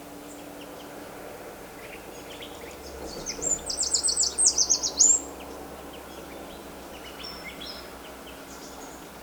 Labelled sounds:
Eurasian Wren (Troglodytes troglodytes)
- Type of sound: call
- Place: Santiago (near Tavira), Tavira, Faro, Portugal
- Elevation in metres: 10
- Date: 2019-01-14 17:26